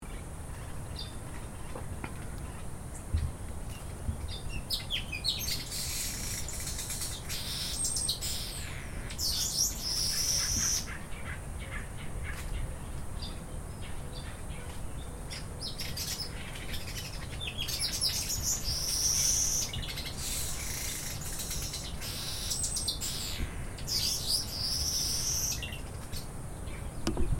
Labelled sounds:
Village Weaver (Ploceus cucullatus)
- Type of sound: song
- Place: Mbam et Djerem National Park, starting point in the bank of the river, Cameroon
- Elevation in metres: 750
- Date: 2019-03-07 11:00
- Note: Same male as XC468046: but in this case in a longer cut . This is the 5 and final cut. Same recording distance